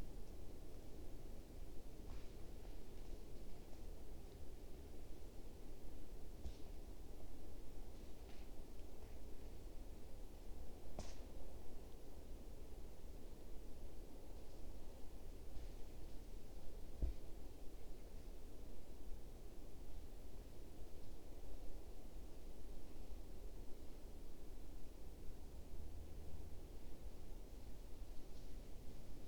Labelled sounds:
Great Grey Owl (Strix nebulosa)
- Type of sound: song